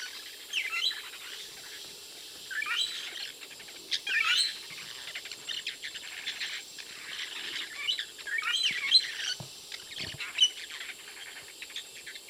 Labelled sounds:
Brown-hooded Parrot (Pyrilia haematotis)
- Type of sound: call